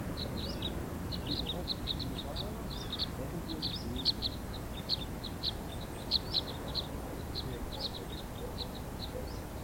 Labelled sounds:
Red Crossbill (Loxia curvirostra)
- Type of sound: flight call
- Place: Tessenderlo, Limburg, Vlaanderen, Belgium
- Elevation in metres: 30
- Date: 2017-10-01